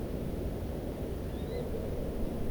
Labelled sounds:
Little Grebe (Tachybaptus ruficollis)
- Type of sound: nocturnal flight call
- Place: Marki, Wołomin County, Masovian Voivodeship, Poland
- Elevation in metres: 80
- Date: 2020-04-02 03:00
- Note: recorded at night, can anybody help with ID